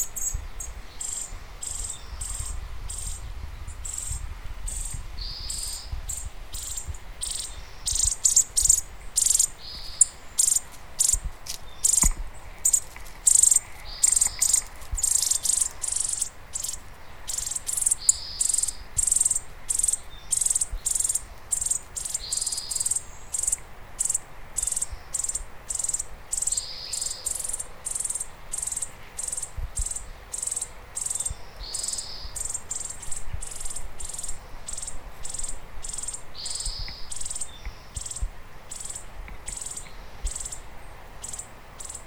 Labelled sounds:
Chipping Sparrow (Spizella passerina)
- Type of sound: call